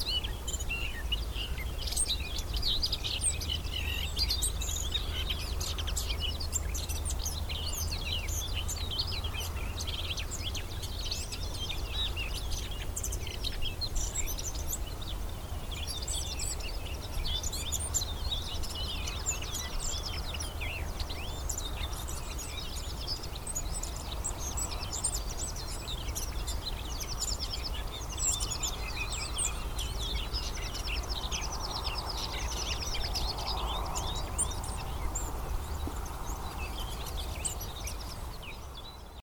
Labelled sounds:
Eurasian Blackcap (Sylvia atricapilla)
- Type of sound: subsong